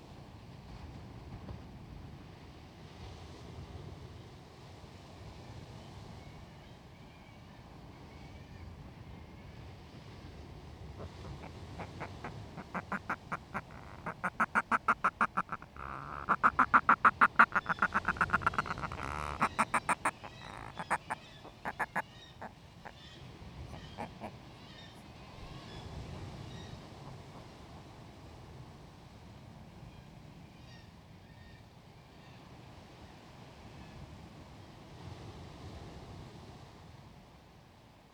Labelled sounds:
Northern Fulmar (Fulmarus glacialis)
- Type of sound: call